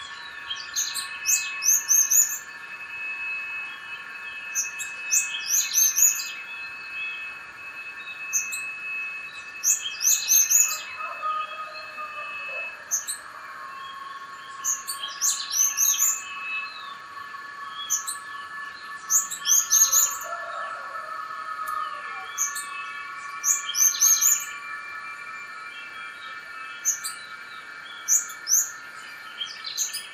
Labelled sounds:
Crowned Slaty Flycatcher (Griseotyrannus aurantioatrocristatus)
- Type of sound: song